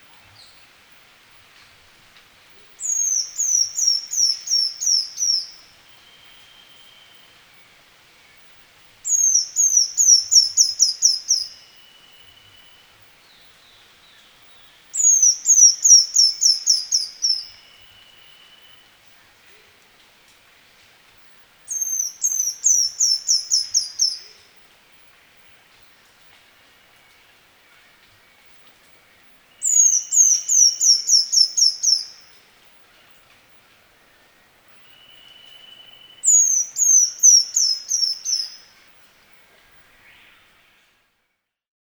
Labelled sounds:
White-eyed Stipplethroat (Epinecrophylla leucophthalma)